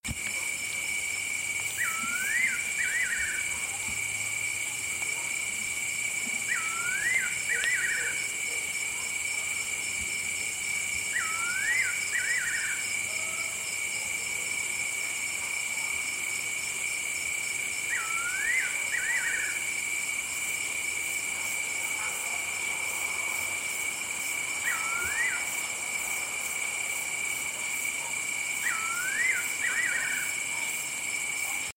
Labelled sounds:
Fiery-necked Nightjar (Caprimulgus pectoralis)
- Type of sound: call
- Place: Grahamstown, Western District, Eastern Cape, South Africa
- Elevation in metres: 320
- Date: 2015-03-19 20:30
- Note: Bird heard calling in thick bush early in the evening